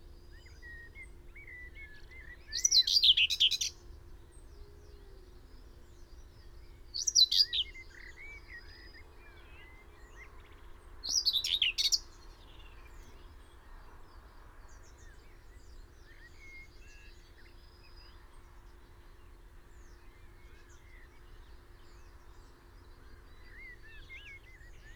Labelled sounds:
Common Whitethroat (Curruca communis)
- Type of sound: song